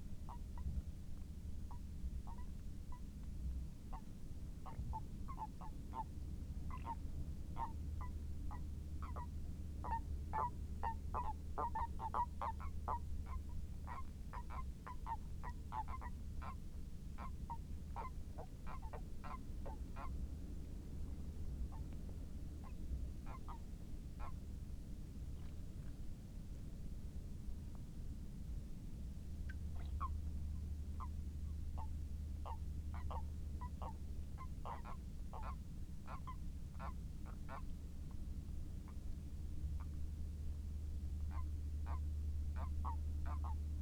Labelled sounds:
Common Toad (Bufo bufo)
- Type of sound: advertisement call